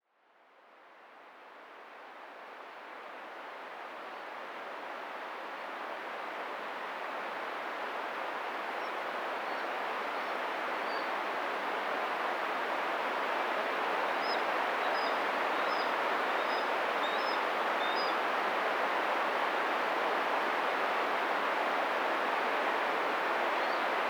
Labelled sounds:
Harris's Hawk (Parabuteo unicinctus)
- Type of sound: call, duet
- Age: adult, juvenile
- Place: Puente Rio Colorado - San Jose de Maipo - RM - Chile, Chile
- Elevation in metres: 900
- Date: 2022-03-22 08:00